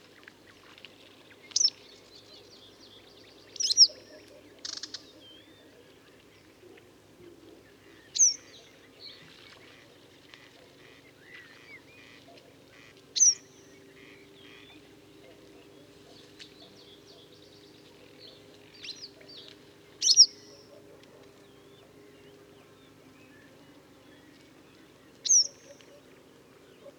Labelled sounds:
Western Yellow Wagtail (Motacilla flava)
- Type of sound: call
- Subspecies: flava
- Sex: male
- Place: Dvietes pagasts, Latvia
- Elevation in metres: 90
- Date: 2008-05-28 20:33